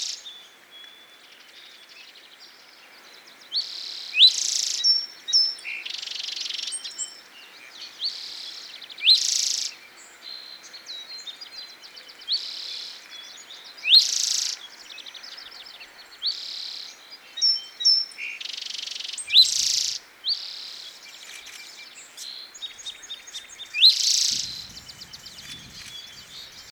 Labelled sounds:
Spotted Towhee (Pipilo maculatus)
- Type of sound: song